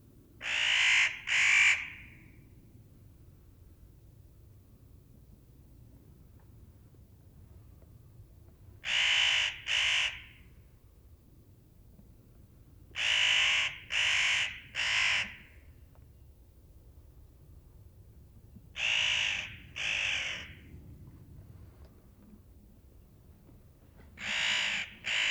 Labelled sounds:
Spotted Nutcracker (Nucifraga caryocatactes)
- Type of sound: call